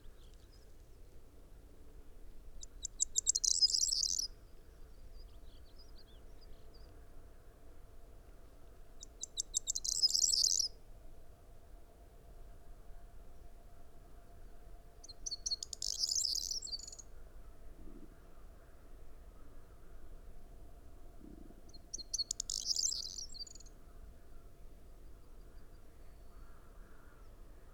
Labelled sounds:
Corn Bunting (Emberiza calandra)
- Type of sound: song
- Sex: male
- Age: adult
- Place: Ryedale District, (near West Lutton), North Yorkshire, England, United Kingdom
- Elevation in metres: 100
- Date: 2020-07-24 07:00